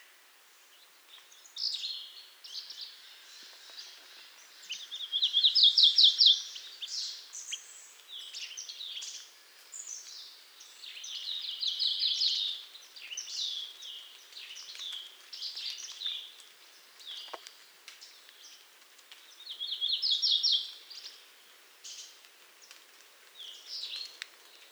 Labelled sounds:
Painted Whitestart (Myioborus pictus)
- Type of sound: song